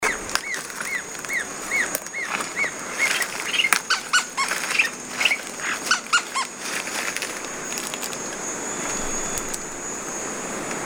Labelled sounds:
Rufous-capped Nunlet (Nonnula ruficapilla)
- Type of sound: call, song
- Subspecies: rufipectus
- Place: Orellana: Mandari Panga Yasuni, south bank Río Tiputini, Ecuador
- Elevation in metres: 238
- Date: 2022-12-26 14:30
- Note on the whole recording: After playback of Rufous-capped Nunlet call from Peru and some Brown Nunlet call. First record of species from Ecuador. Subspecies assumed to be the one found in NE Peru. Several high-quality photos of the bird were taken. Across the river from the lodge, along the Ceiba loop trail, not that far from the beginning of the trail, in sort of viny, tangled and secondary type of forest. On one side there is the Tiputini River and on the other the oxbow lake. Many big trees including kapok nearby. Habitat similar to that preferred by Brown Nunlet